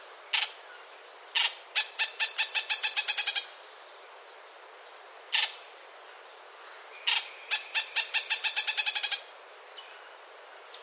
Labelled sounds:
Lineated Foliage-gleaner (Syndactyla subalaris)